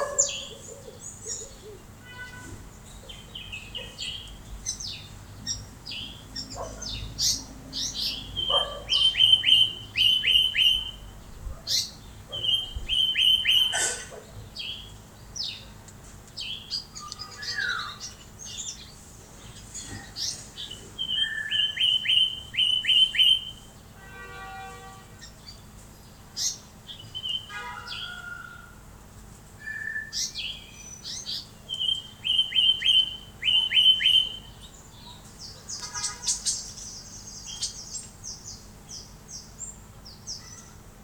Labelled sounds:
African Paradise Flycatcher (Terpsiphone viridis)